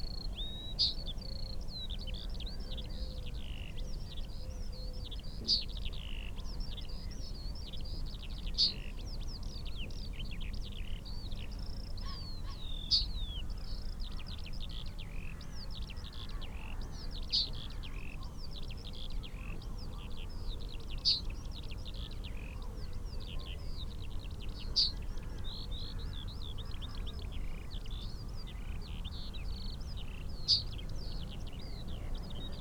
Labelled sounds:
Yellowhammer (Emberiza citrinella)